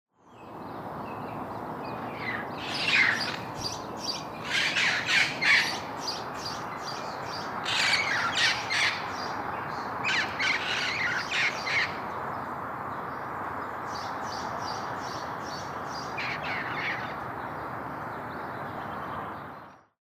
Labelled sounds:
Red-crowned Amazon (Amazona viridigenalis)
- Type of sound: call, flight call
- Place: Eagle Rock neighborhood, Los Angeles, Los Angeles County, California, United States
- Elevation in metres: 180
- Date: 2015-05-02 07:04
- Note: last call from pair in flight